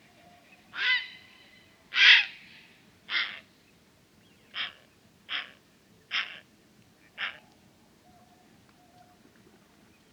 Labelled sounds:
Grey Heron (Ardea cinerea)
- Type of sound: alarm call, call, flight call, nocturnal flight call, series of short calls
- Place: Radonvilliers, Aube, Grand Est, France
- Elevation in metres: 140
- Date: 2022-01-01 00:00